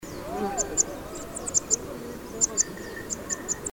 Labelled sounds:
Yellow-browed Tit (Sylviparus modestus)
- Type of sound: call
- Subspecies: modestus
- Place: Chamoli, Uttarakhand, India
- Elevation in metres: 3000
- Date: 2013-05-25 05:00